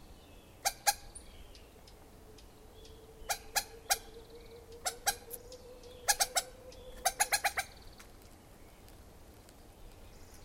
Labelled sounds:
Chestnut-throated Huet-huet (Pteroptochos castaneus)